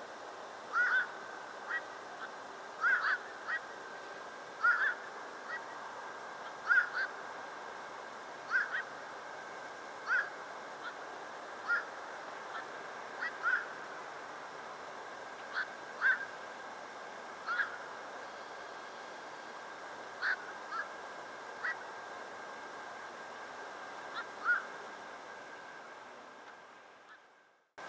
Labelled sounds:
Black-crowned Night Heron (Nycticorax nycticorax)
- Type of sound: nocturnal flight call